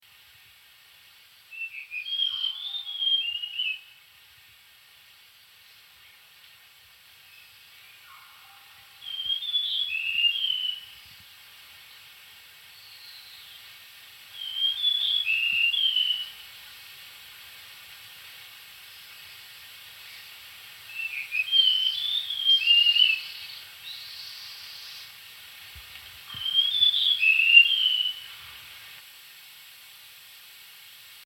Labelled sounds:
White-tailed Flycatcher (Cyornis concretus)
- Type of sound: song
- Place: Cuc Phuong, Vietnam